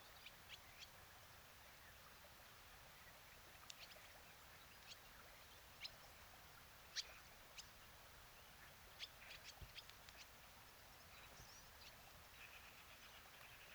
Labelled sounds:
Barn Swallow (Hirundo rustica)
- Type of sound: flight call